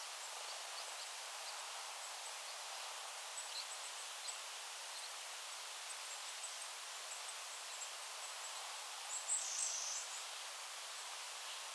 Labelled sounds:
Goldcrest (Regulus regulus)